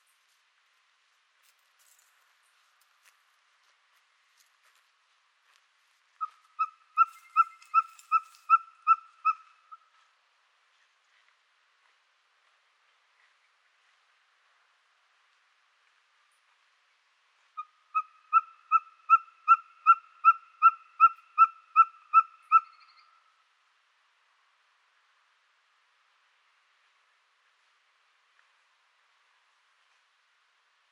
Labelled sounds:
Ferruginous Pygmy Owl (Glaucidium brasilianum)